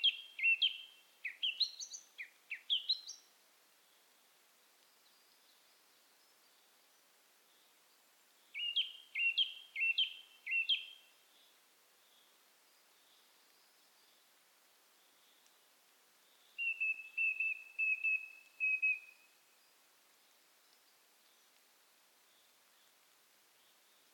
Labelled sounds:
Song Thrush (Turdus philomelos)
- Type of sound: song